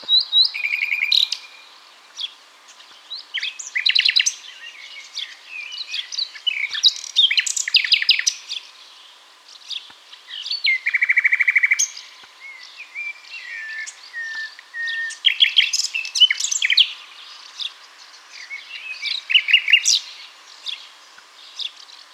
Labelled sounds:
Common Nightingale (Luscinia megarhynchos)
- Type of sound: song
- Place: Lesvos, Skala Kallonis and environment, Greece
- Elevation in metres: 0
- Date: 2023-05-03 17:10